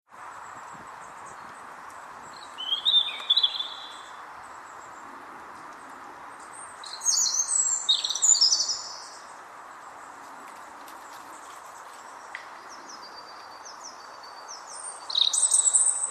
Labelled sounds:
European Robin (Erithacus rubecula)
- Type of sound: song
- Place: Eindhoven, Eindhoven, Noord-Brabant, Netherlands
- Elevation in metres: 20
- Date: 2019-04-18 17:36
- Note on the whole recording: Human voies